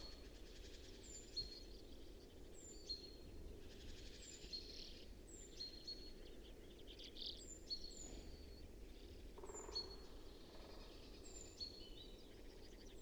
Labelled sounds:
Great Spotted Woodpecker (Dendrocopos major)
- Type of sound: drumming